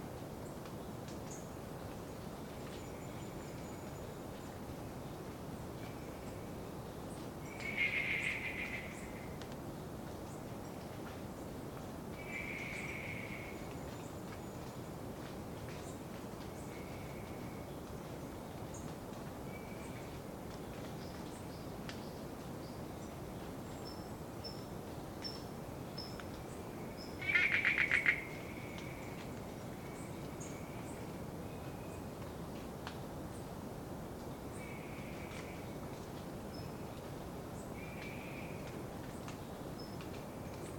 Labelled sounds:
Common Bush Tanager (Chlorospingus flavopectus)